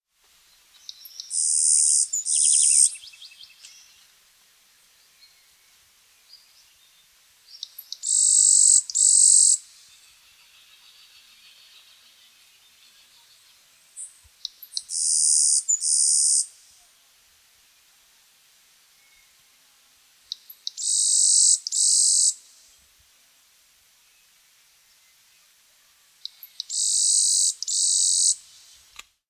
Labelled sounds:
Yellow-browed Sparrow (Ammodramus aurifrons)
- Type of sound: song